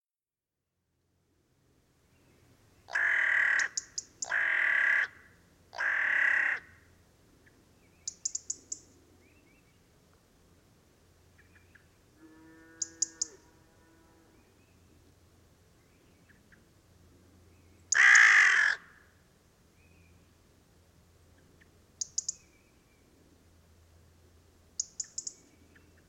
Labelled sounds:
Carrion Crow (Corvus corone)
- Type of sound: call
- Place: Osona (near Tavertet), Barcelona, Catalunya, Spain
- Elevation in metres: 850
- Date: 2020-01-26 11:03